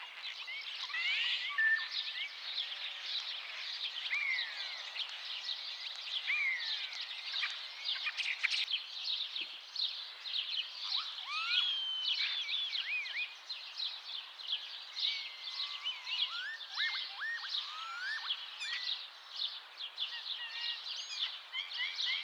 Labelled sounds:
Common Starling (Sturnus vulgaris)